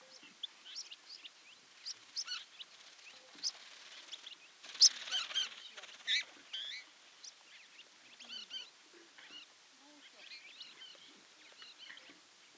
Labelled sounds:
Pere David's Snowfinch (Pyrgilauda davidiana)
- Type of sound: flight call, nocturnal flight call
- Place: Chandmani, Khovd, Mongolia
- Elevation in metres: 3200
- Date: 2022-08-26 06:00